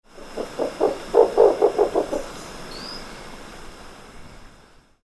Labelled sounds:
Rusty-barred Owl (Strix hylophila)
- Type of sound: canto
- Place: Parque Estadual de Intervales, Brazil
- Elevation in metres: 950
- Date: 2018-01-27 20:15